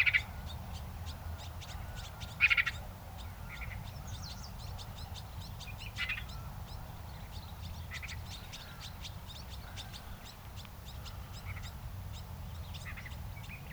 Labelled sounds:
Red-billed Firefinch (Lagonosticta senegala)
- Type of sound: call